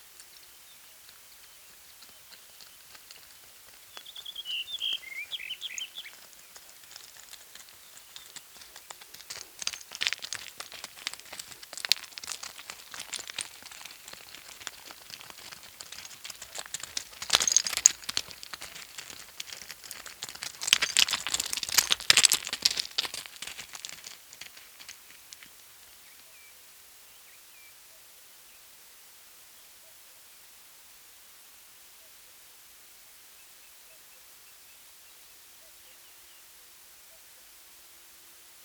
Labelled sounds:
Common Rock Thrush (Monticola saxatilis)
- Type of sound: song